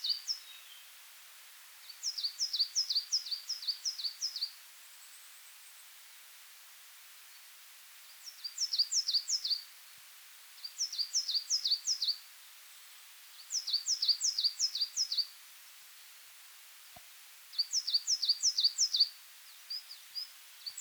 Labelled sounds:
Coal Tit (Periparus ater)
- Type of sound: song